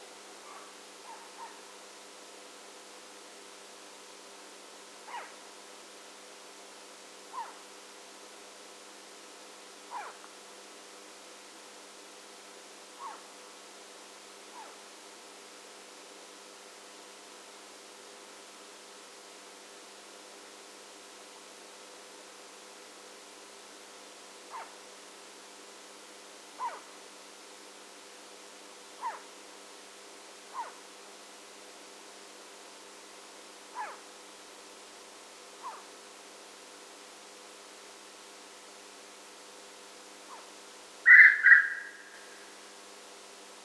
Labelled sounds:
Boreal Owl (Aegolius funereus)